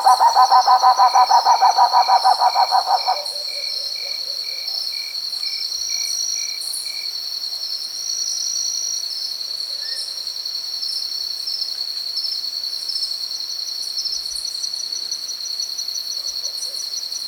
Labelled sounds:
Long-tufted Screech Owl (Megascops sanctaecatarinae)
- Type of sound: song